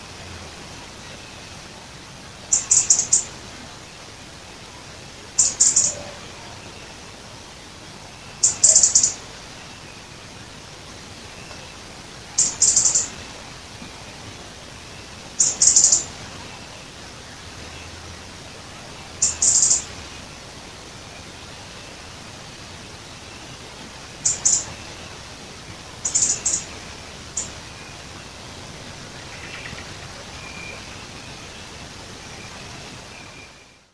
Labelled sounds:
European Robin (Erithacus rubecula)
- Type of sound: call